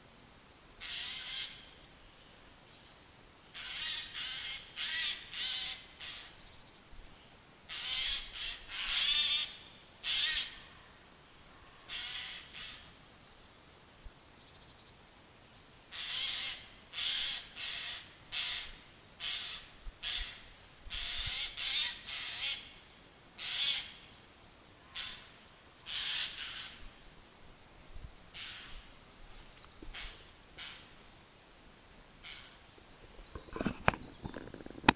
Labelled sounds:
Eurasian Jay (Garrulus glandarius)
- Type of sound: call